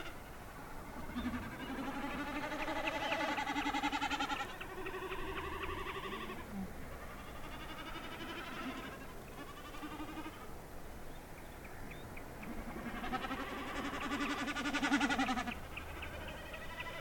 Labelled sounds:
Common Snipe (Gallinago gallinago)